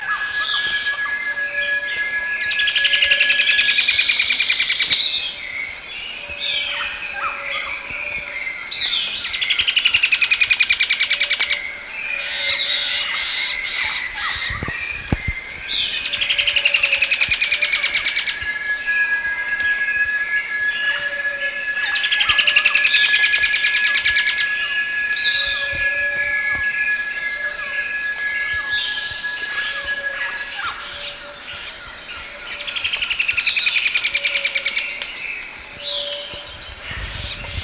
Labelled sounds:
White-flanked Antwren (Myrmotherula axillaris)
- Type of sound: song
- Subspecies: axillaris
- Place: Caño Colorado, Monagas, Venezuela
- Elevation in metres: 0
- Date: 1994-05-22
- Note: ID certainty 100%. (Archiv. tape 10 side A track 9 seq. A)